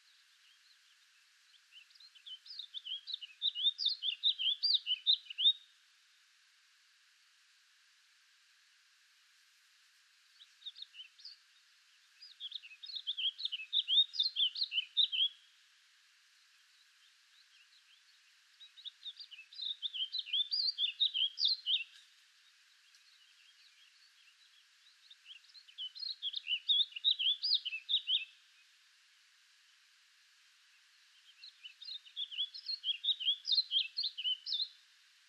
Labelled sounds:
Warbling Vireo (Vireo gilvus)
- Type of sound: song